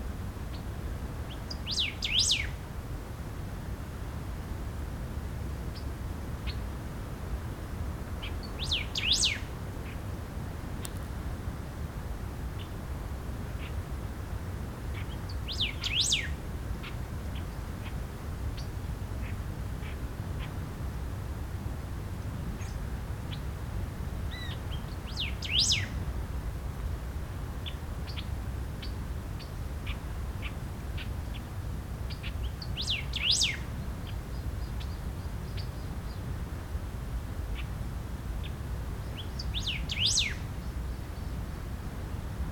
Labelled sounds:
Golden-billed Saltator (Saltator aurantiirostris)
- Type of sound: song